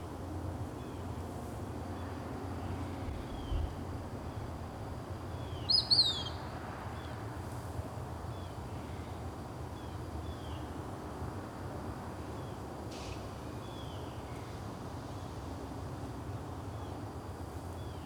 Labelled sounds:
Mississippi Kite (Ictinia mississippiensis)
- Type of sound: call